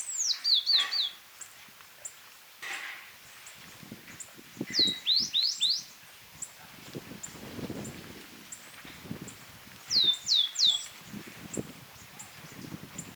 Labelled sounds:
Rufous-collared Sparrow (Zonotrichia capensis)
- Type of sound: song